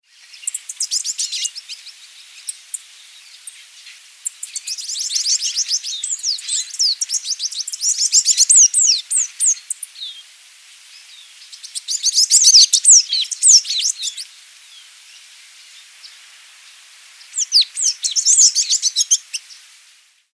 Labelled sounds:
Blue-and-yellow Tanager (Thraupis bonariensis)
- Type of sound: song
- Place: Afueras de Putre, I Region, Chile
- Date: 2004-11-16